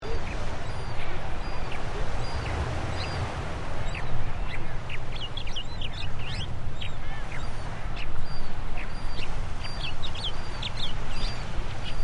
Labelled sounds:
Espanola Mockingbird (Mimus macdonaldi)
- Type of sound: song
- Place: Isla Española, Galapagos, Ecuador
- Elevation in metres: 10
- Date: 2011-04-09 08:12
- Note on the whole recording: Extended cut of song from bird perched on saltbush 8-10 meters away